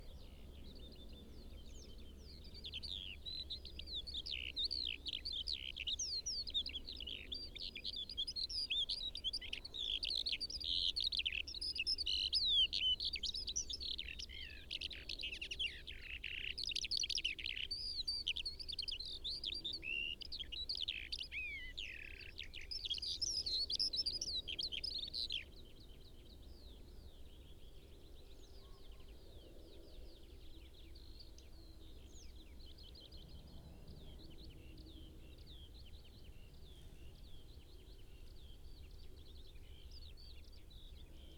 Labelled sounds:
Eurasian Skylark (Alauda arvensis)
- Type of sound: song
- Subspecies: arvensis
- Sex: male
- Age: adult
- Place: Ryedale District, (near West Lutton), North Yorkshire, England, United Kingdom
- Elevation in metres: 90
- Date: 2019-07-02 06:51
- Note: Skylark song ... not filtered ... parabolic ... background noise ... bird singing from a post